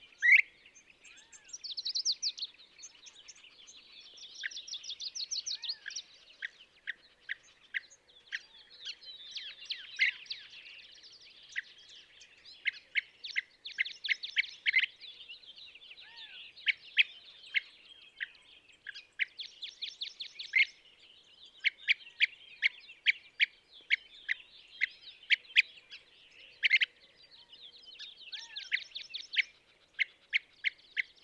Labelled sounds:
Brown-crested Flycatcher (Myiarchus tyrannulus)
- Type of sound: call